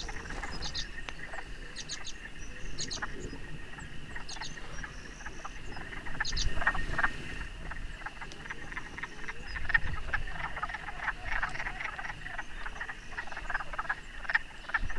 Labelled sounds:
Common Redpoll (Acanthis flammea)